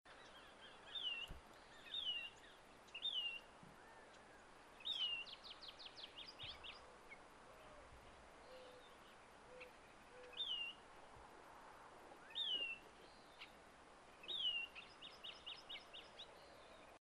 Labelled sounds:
Say's Phoebe (Sayornis saya)
- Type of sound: call
- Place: Portal, Arizona, United States
- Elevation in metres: 1400
- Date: 2010-05-18 06:13